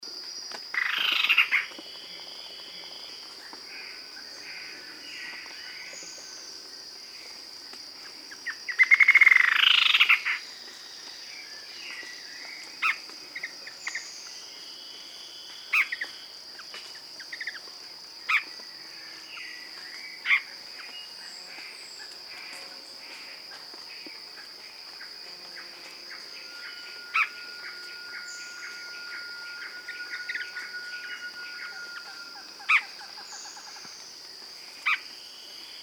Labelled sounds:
Rusty-winged Antwren (Herpsilochmus frater)
- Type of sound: call, song, song and two different calls
- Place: Serra dos Carajás. Road to Salobo, Brazil
- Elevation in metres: 700
- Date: 2002-01-29 07:39